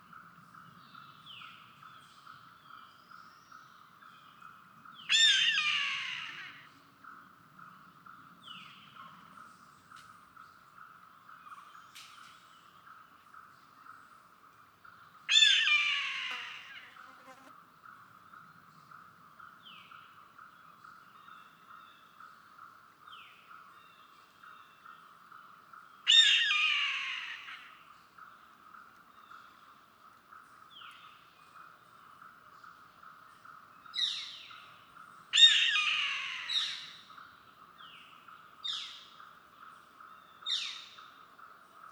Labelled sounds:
Red-tailed Hawk (Buteo jamaicensis)
- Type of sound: call